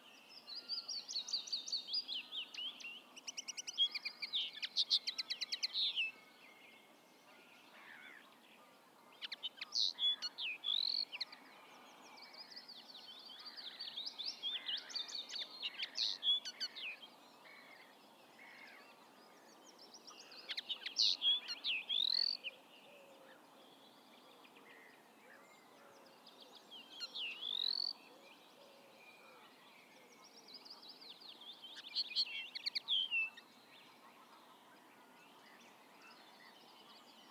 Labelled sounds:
Common Linnet (Linaria cannabina)
- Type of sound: song